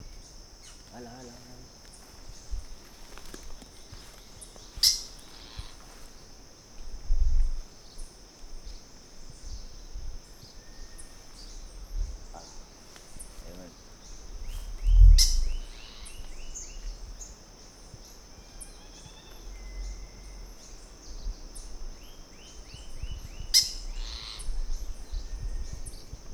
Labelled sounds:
Little Cuckoo (Coccycua minuta)
- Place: La Piñuela, Cocorná, Antioquia, Colombia
- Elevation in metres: 1100
- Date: 2023-01-12 07:00